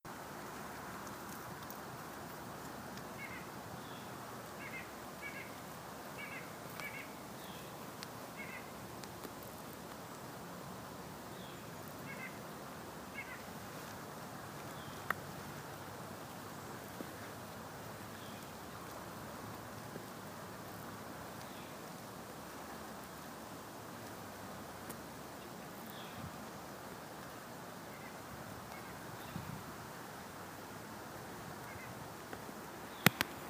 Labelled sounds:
White-breasted Nuthatch (Sitta carolinensis)
- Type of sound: call
- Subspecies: carolinensis
- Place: Croton Point Park, Croton-on-Hudson, Westchester County, New York, United States
- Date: 2013-02-19 17:30